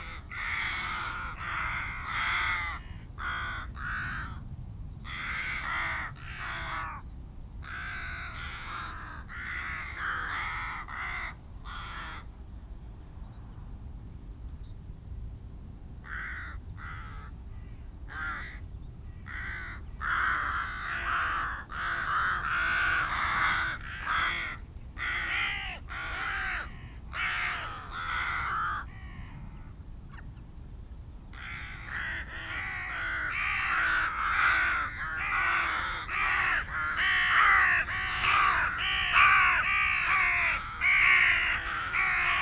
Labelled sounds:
Rook (Corvus frugilegus)